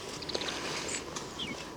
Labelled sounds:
Lapland Longspur (Calcarius lapponicus)
- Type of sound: flight call
- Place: Saint-Quentin-en-Tourmont, Somme, Hauts-de-France, France
- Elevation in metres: 10
- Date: 2020-10-17 07:30